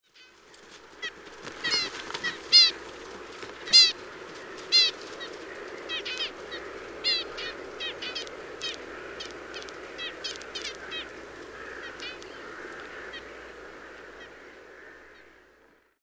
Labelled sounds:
White-fronted Chat (Epthianura albifrons)
- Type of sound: call
- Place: Golf Course, Rottnest Island, Australia
- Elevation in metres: 3
- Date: 2012-05-05 16:52